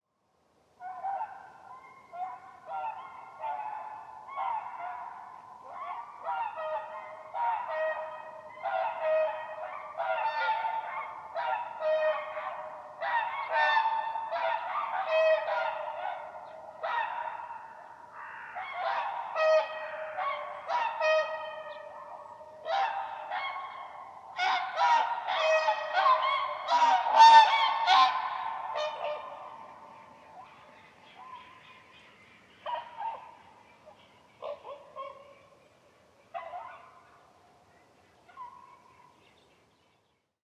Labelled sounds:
Whooper Swan (Cygnus cygnus)
- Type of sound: flight call
- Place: Sönnerstgrundet, Umeå, Västerbottens län, Sweden
- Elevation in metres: 0
- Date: 2023-10-27 07:00